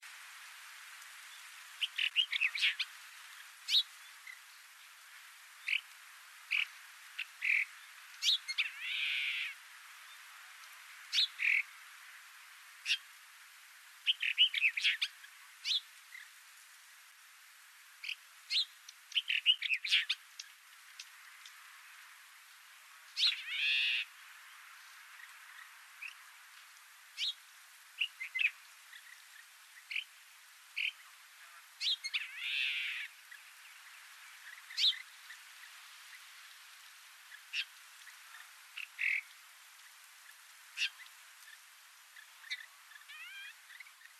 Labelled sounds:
Desert Finch (Rhodospiza obsoleta)
- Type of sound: song
- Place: North Khorasan Province, Iran
- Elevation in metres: 1400
- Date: 2019-04-25 13:00